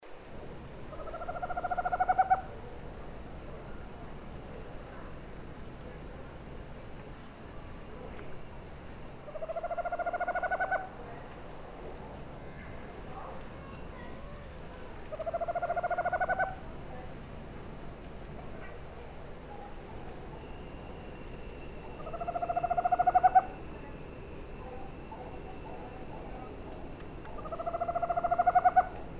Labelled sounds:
Tropical Screech Owl (Megascops choliba)
- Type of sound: song
- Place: Fortaleza, State of Ceará, Brazil
- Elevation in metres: 50
- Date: 2011-07-05 09:00